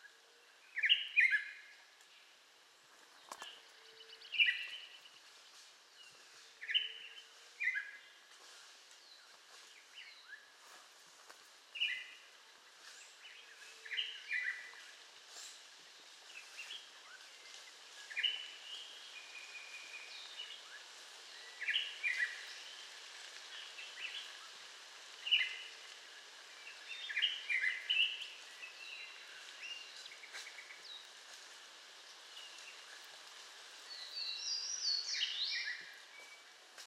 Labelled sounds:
Yellow Grosbeak (Pheucticus chrysopeplus)
- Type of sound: song